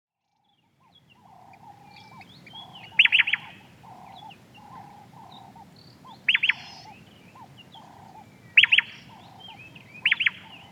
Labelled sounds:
Crimson-breasted Shrike (Laniarius atrococcineus)
- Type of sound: song
- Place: Northern Tuli Game Reserve, Botswana
- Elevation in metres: 550
- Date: 2023-09-07 07:00